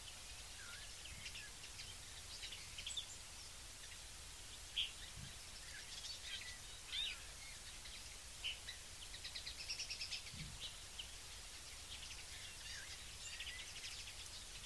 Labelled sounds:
Common Linnet (Linaria cannabina)